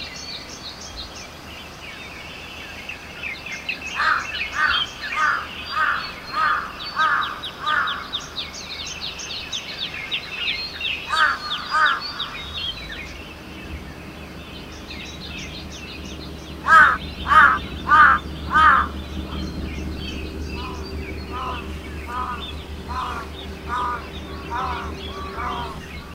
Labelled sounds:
Large-billed Crow (Corvus macrorhynchos)
- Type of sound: call